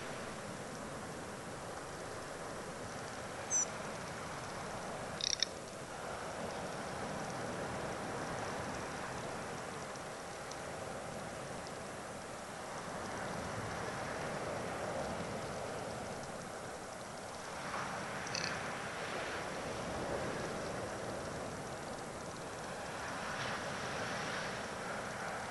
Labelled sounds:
Garganey (Spatula querquedula)
- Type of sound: nocturnal flight call